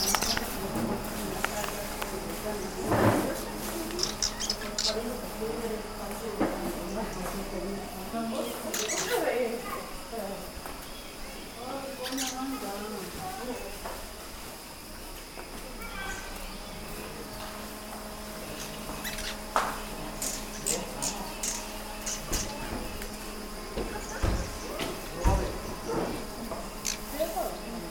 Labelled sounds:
Bornean Swiftlet (Collocalia dodgei)
- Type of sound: call
- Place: Gunung Alab Sabah, Malaysia
- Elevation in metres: 2000
- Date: 2018-05-08 09:30